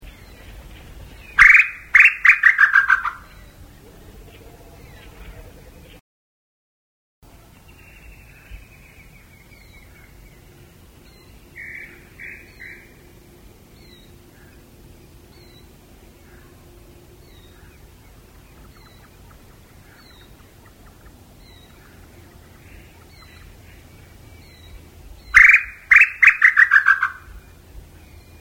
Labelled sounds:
Tataupa Tinamou (Crypturellus tataupa)
- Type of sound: song
- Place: Botanical garden of Santa Cruz, Santa Cruz, Bolivia
- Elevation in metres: 350
- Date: 1995-05-23 6:20
- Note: Two parts. The actual timespan between the two short songs of the Tinamou in the foreground was 70 seconds